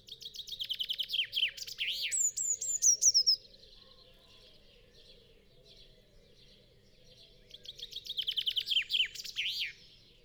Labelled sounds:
Eurasian Blue Tit (Cyanistes caeruleus)
- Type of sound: song